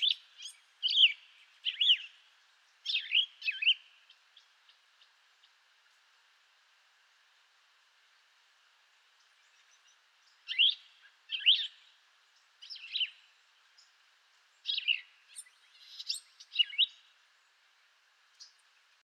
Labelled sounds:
Plumbeous Vireo (Vireo plumbeus)
- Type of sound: song